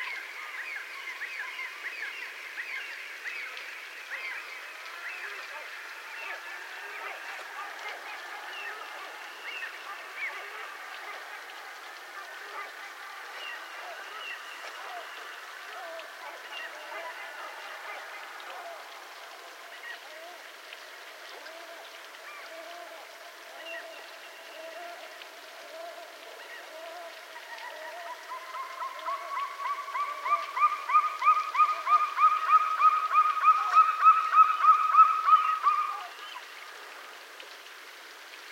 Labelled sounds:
Golden Eagle (Aquila chrysaetos)